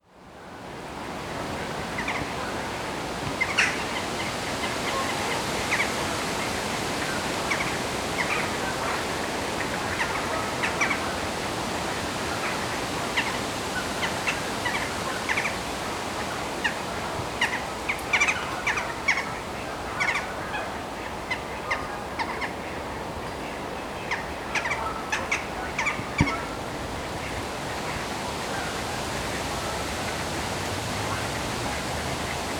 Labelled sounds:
Western Jackdaw (Coloeus monedula)
- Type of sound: call, flight call
- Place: Coombe Abbey Country park, Coventry, West Midlands, England, United Kingdom
- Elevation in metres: 80
- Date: 2020-10-15 14:52
- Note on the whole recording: Unidentified bird at 01:39